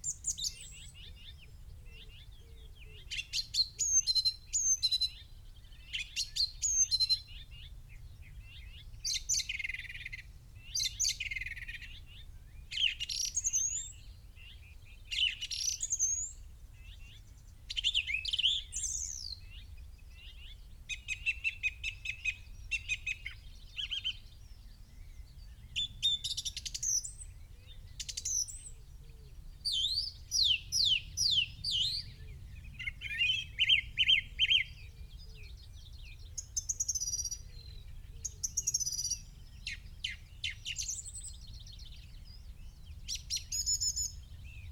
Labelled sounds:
Song Thrush (Turdus philomelos)
- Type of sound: song